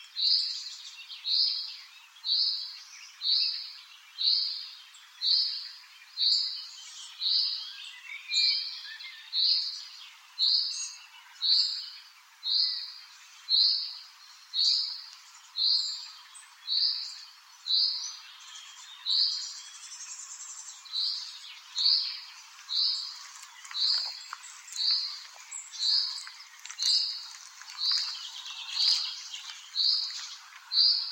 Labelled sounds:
Common Chaffinch (Fringilla coelebs)
- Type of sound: call
- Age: adult
- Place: Sitzbank Adlerhorst (near Schwieberdingen), Stuttgart, Baden-Württemberg, Germany
- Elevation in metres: 240
- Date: 2021-07-10 11:00